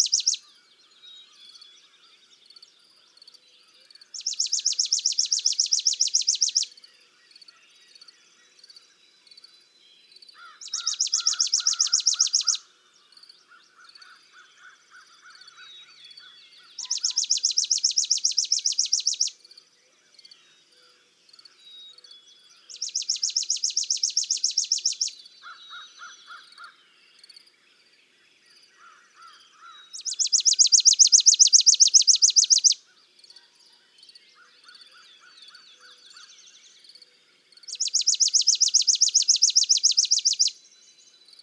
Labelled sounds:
Chipping Sparrow (Spizella passerina)
- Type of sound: song